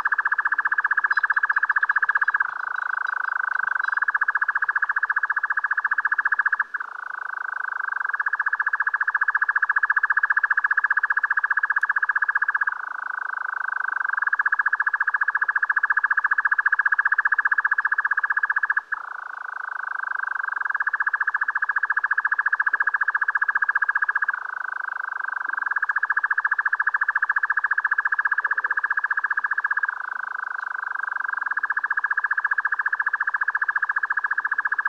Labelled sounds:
Square-tailed Nightjar (Caprimulgus fossii)
- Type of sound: song